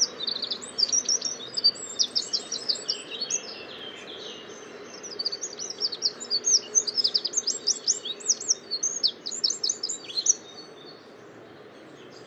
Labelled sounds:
Eurasian Wren (Troglodytes troglodytes)
- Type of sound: song